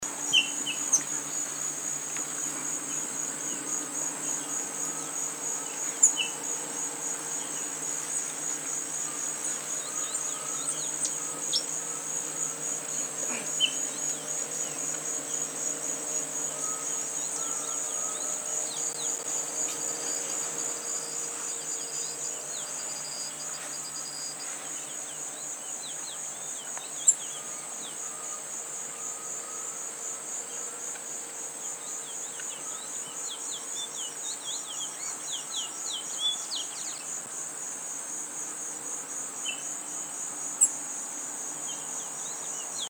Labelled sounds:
Orange-headed Tanager (Thlypopsis sordida)
- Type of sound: call
- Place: River island above Sacha Lodge, Rio Napo, Orellana, Ecuador
- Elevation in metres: 250
- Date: 2009-07-06 11:20